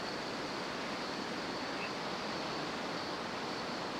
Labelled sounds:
European Nightjar (Caprimulgus europaeus)
- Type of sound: flight call, nocturnal flight call
- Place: Ambazac, Haute-Vienne, Nouvelle-Aquitaine, France
- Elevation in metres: 400
- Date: 2020-05-25 22:30